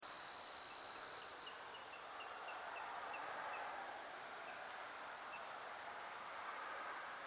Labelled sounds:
Water Rail (Rallus aquaticus)
- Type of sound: call
- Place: Herbignac, Loire-Atlantique, Pays de la Loire, France
- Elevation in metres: 0
- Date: 2020-08-18 00:30